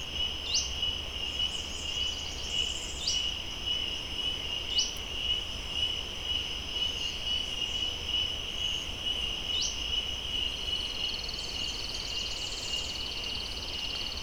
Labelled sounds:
Plain Xenops (Xenops minutus)